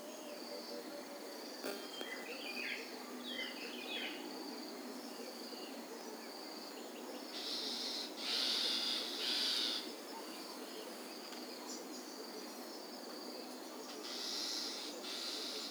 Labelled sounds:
Northern Fiscal (Lanius humeralis)